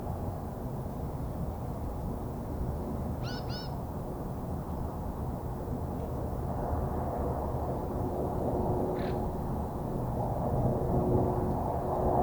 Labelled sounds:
Fieldfare (Turdus pilaris)
- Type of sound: nocturnal flight call
- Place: Pihlajamäki, Helsinki, Uusimaa, Finland
- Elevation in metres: 40
- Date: 2020-10-13 23:36